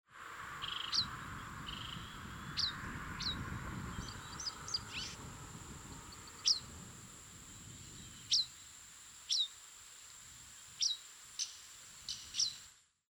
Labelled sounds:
Red-breasted Blackbird (Leistes militaris)
- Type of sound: call
- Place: Achiote, Colón, Panama
- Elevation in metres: 10
- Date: 2010-12-25 10:36